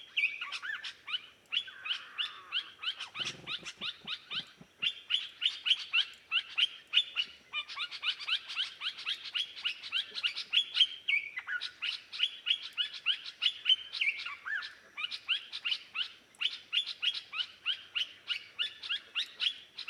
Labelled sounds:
Dark-capped Bulbul (Pycnonotus tricolor)
- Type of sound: call